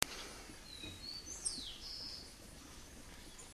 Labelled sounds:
Rufous-collared Sparrow (Zonotrichia capensis)
- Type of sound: Song
- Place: Urpuma, Sandillani, PNN Cotapata, La Paz, Bolivia
- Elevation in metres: 1950